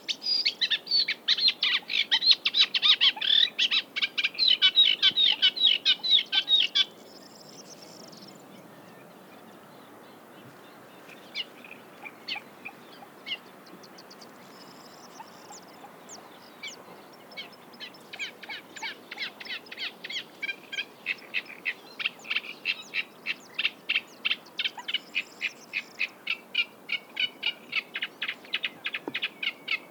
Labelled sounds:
Eurasian Reed Warbler (Acrocephalus scirpaceus)
- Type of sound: song